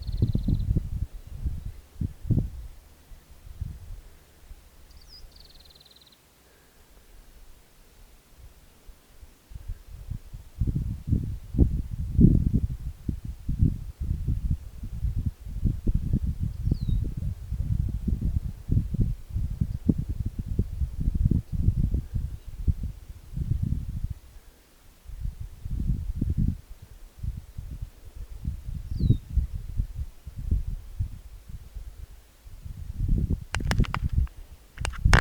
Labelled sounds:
Streaked Scrub Warbler (Scotocerca inquieta)
- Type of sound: song